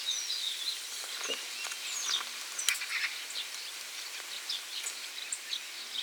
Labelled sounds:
White-crowned Penduline Tit (Remiz coronatus)
- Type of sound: call
- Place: Ivolginsky District, Buryatiya Republits, Russian Federation
- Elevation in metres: 500
- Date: 2019-06-24 06:00